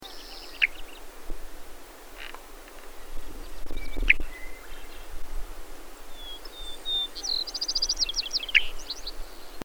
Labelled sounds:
Western Meadowlark (Sturnella neglecta)
- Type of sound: call
- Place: Chaplin Lake, SK, Canada
- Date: 2013-05-26 14:59